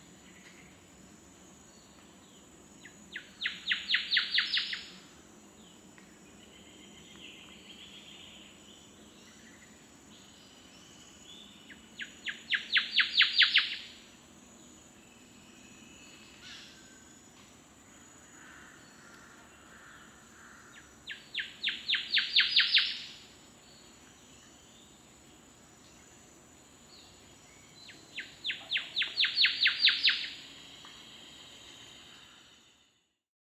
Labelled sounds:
Mangrove Whistler (Pachycephala cinerea)
- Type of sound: song